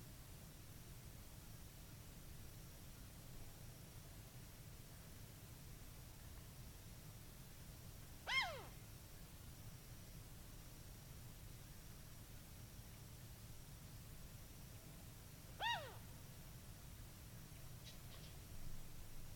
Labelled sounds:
Guianan Cock-of-the-rock (Rupicola rupicola)